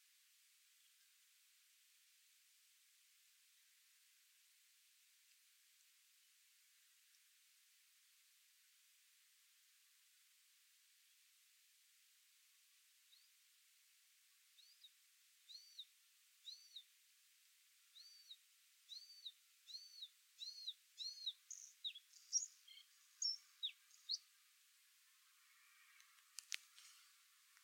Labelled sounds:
Bluethroat (Luscinia svecica)
- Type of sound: song